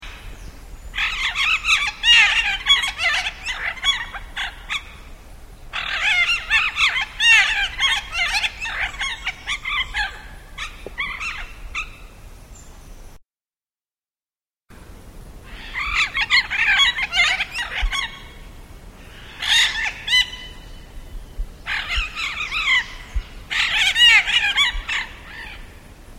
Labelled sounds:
Golden-collared Macaw (Primolius auricollis)
- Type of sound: call, song
- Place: Chillaguatas, Tariquia, Tarija, Bolivia
- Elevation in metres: 1200
- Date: 1992-10-07 16:30
- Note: A pair high on top of a tree. One or more passed by